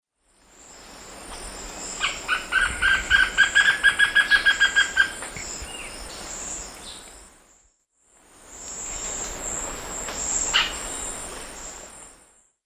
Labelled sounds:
Bamboo Foliage-gleaner (Anabazenops dorsalis)
- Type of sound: call, song
- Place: Orellana: river island at Añangu, Ecuador
- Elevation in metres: 220